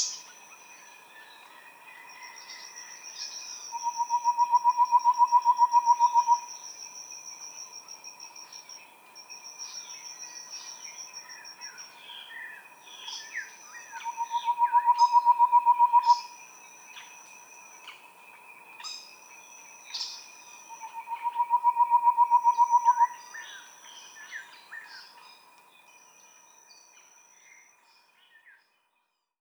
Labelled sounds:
Blue-headed Crested Flycatcher (Trochocercus nitens)